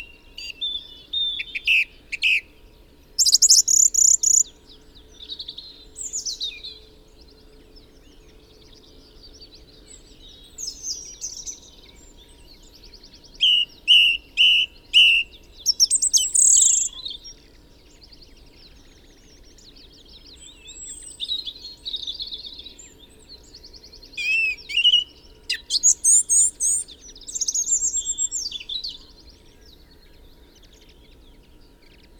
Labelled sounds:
Song Thrush (Turdus philomelos)
- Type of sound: song